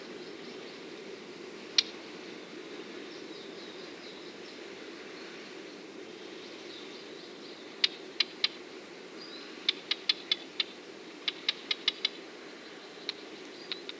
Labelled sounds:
Thick-billed Warbler (Arundinax aedon)
- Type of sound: call
- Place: Kabansky District, Buryatia, Russian Federation
- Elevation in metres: 440
- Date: 2019-06-26 05:00